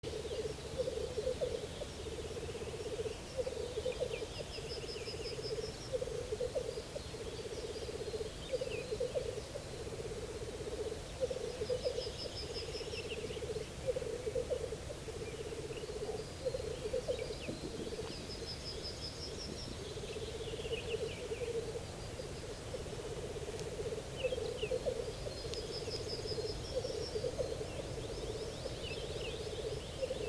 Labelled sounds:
Black Grouse (Lyrurus tetrix)
- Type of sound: song
- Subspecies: viridanus
- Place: Abzelilovskiy rayon, Respublika Bashkortostan, Russian Federation
- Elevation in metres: 500
- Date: 2016-05-06 03:00